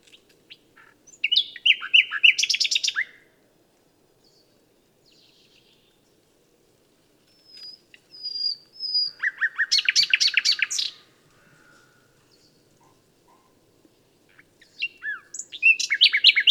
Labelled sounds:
Common Nightingale (Luscinia megarhynchos)
- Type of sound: song